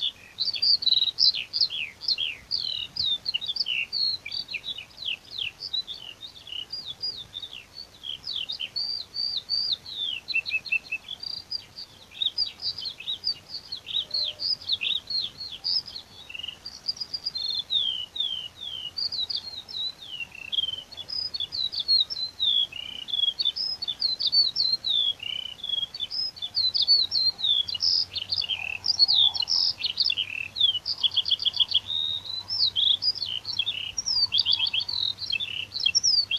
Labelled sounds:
Eurasian Skylark (Alauda arvensis)
- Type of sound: song